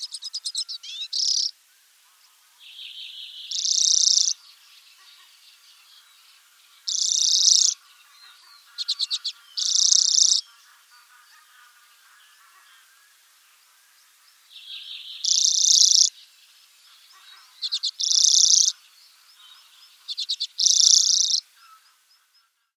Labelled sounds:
Common Redpoll (Acanthis flammea)
- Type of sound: song